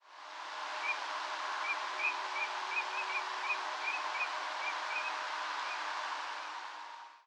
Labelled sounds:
Eurasian Teal (Anas crecca)
- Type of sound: flight call
- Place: Hägendorf, Olten, Solothurn, Switzerland
- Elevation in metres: 500
- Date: 2019-03-23 03:14